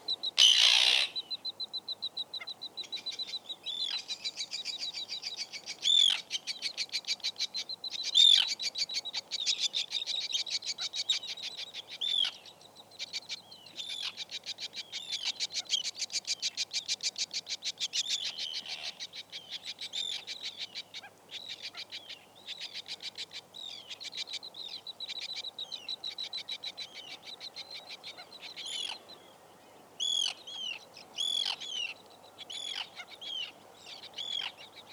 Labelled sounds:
Arctic Tern (Sterna paradisaea)
- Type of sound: alarm call, begging call
- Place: Blågrundsudden, Umeå, Västerbottens län, Sweden
- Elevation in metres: 0
- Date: 2017-07-27 06:30